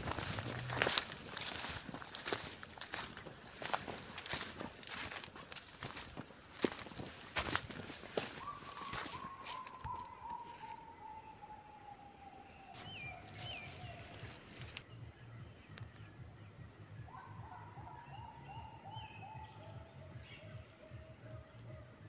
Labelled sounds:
Black-throated Huet-huet (Pteroptochos tarnii)
- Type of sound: alarm call, call, song
- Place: Arboretum UACh, Valdivia, Los Ríos, Chile
- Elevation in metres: 20
- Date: 2023-12-07 19:00